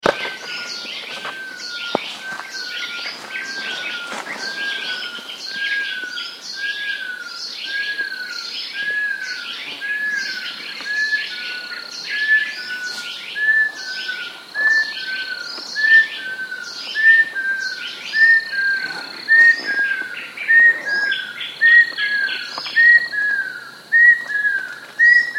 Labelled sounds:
Barred Long-tailed Cuckoo (Cercococcyx montanus)
- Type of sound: song
- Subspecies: montanus
- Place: Ruhija, Bwindi Impenetrable Forest, Kisoro, Western Region, Uganda
- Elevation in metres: 2400
- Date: 2014-01-19